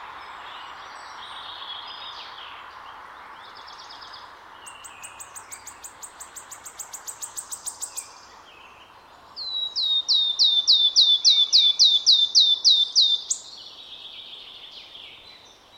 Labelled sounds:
Wood Warbler (Phylloscopus sibilatrix)
- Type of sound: song